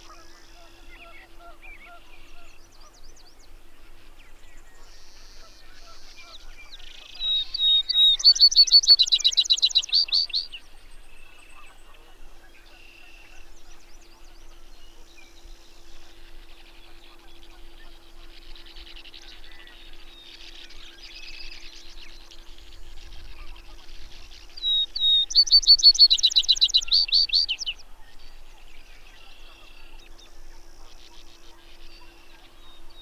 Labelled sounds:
Vesper Sparrow (Pooecetes gramineus)
- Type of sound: song